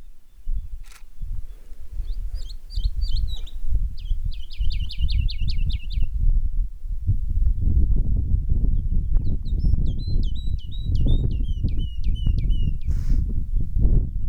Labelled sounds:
Woodlark (Lullula arborea)
- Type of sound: song